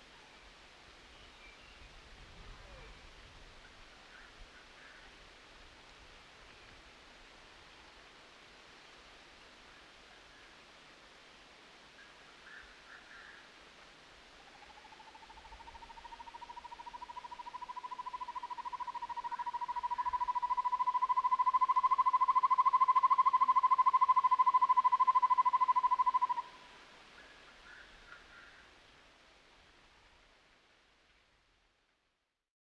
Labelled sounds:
Asian Barred Owlet (Glaucidium cuculoides)
- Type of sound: song